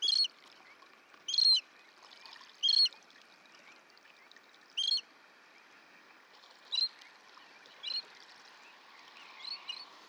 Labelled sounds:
Sandwich Tern (Thalasseus sandvicensis)
- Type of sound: flight call
- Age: juvenile
- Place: Sääre, Saaremaa Parish, Saare maakond, Estonia
- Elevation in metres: 0
- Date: 2020-07-10 06:00